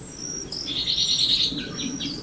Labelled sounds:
Chestnut-bellied Euphonia (Euphonia pectoralis)
- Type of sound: song
- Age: adult
- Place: Folha Seca, Ubatuba, São Paulo, Brazil
- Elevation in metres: 120
- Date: 2021-09-26 14:36